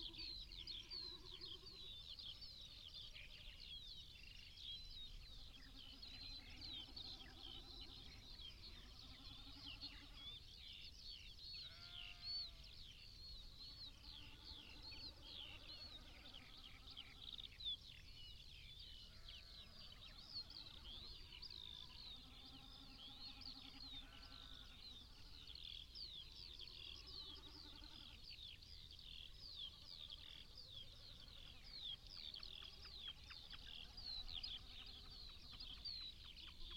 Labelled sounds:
Common Snipe (Gallinago gallinago)